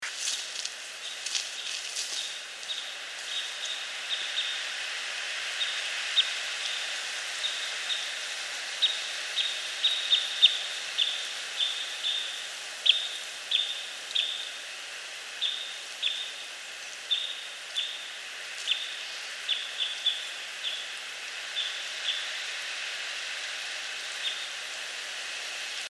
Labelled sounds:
Parrot Crossbill (Loxia pytyopsittacus)
- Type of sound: flight call
- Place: Jämtgavelns NR, Sweden
- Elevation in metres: 440
- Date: 2021-04-01 08:42